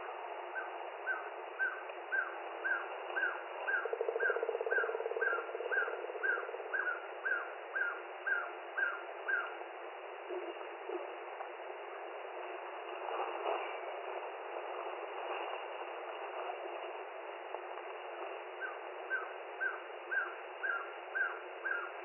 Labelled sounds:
Amazonian Trogon (Trogon ramonianus)
- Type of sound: song